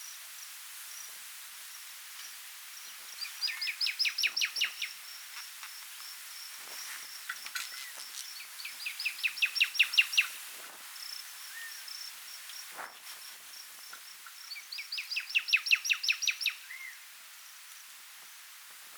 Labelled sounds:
Pyrrhuloxia (Cardinalis sinuatus)
- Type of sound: song
- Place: Tucson, Pima County, Arizona, United States
- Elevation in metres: 800
- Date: 2017-07-20 15:00
- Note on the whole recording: Other species: Gambel's Quail. Vegetation: saguaros, prickly pear, palo verde trees, mesquite trees, jojoba bushes, chaparral. Weather moderate and muggy; monsoon is in progress